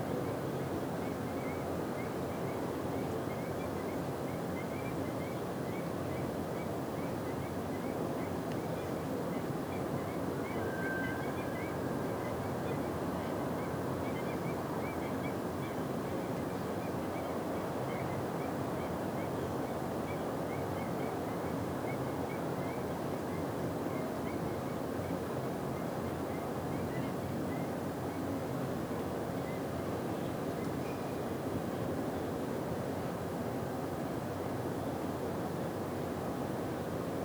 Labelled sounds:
Black-winged Stilt (Himantopus himantopus)
- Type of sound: nocturnal flight call